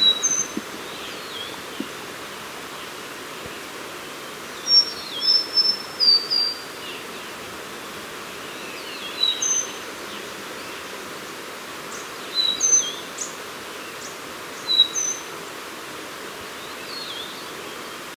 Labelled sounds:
Large-billed Leaf Warbler (Phylloscopus magnirostris)